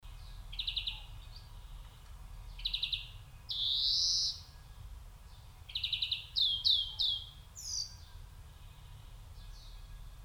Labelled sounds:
European Greenfinch (Chloris chloris)
- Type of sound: song
- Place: Córdoba, Córdoba, Andalucía, Spain
- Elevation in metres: 110
- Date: 2018-04-01